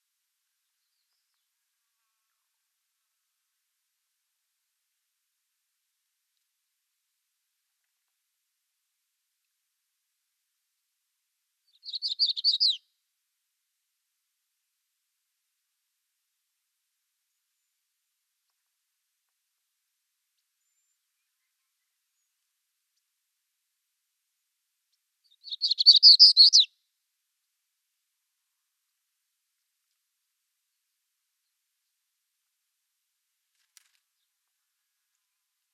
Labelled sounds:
Black-throated Grey Warbler (Setophaga nigrescens)